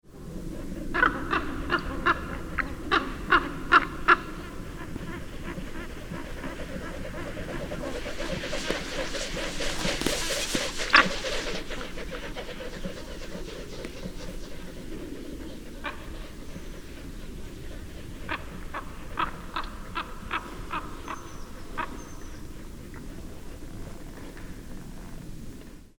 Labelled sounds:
Northern Raven (Corvus corax)
- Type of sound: alarm call, flight call
- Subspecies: corax
- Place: Leoncin, Poland
- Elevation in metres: 80
- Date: 2015-04-02 17:00